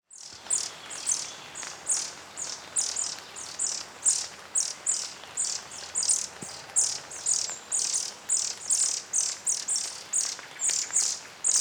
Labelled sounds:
Long-tailed Tit (Aegithalos caudatus)
- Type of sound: call
- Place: Chammaz Kola, Nur, Mazandaran Province, Iran
- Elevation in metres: 0
- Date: 2022-04-22 07:00